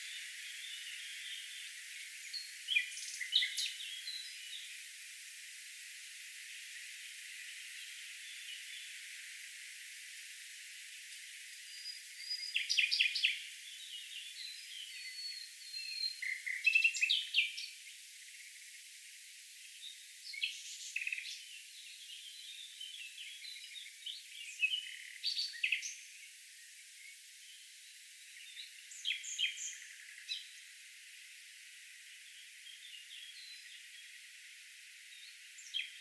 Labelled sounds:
Common Nightingale (Luscinia megarhynchos)
- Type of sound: song